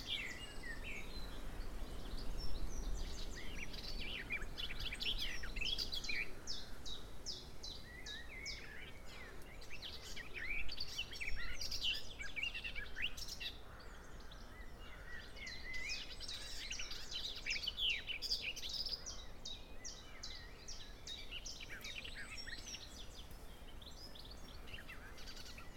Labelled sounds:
Garden Warbler (Sylvia borin)
- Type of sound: song